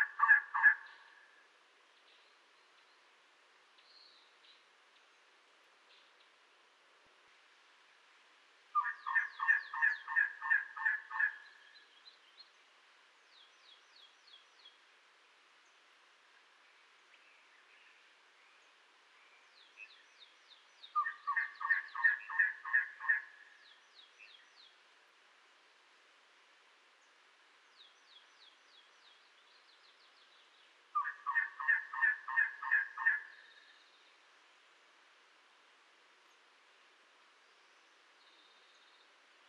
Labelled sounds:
Elegant Trogon (Trogon elegans)